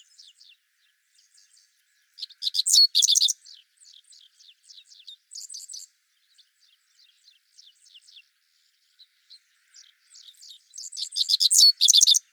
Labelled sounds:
Dickcissel (Spiza americana)
- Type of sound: song